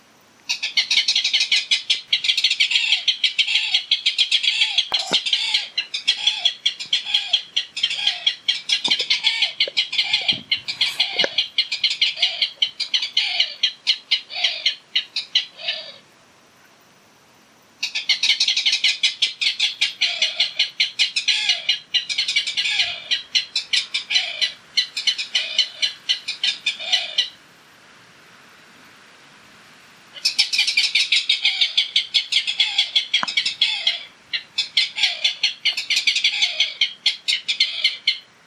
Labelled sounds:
Mangrove Rail (Rallus longirostris)
- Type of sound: song
- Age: adult
- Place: Joinville, Santa Catarina, Brazil
- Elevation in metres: 180
- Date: 2020-02-13 17:50